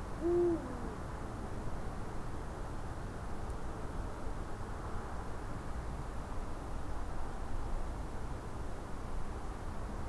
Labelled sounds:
Eurasian Eagle-Owl (Bubo bubo)
- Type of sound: song